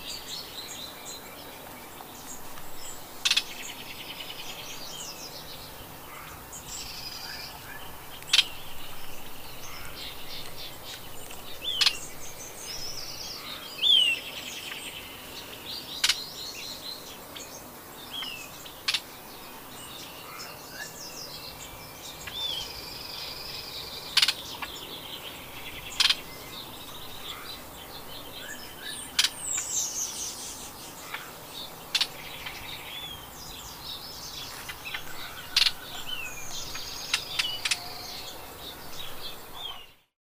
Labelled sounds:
Hooded Oriole (Icterus cucullatus)
- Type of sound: call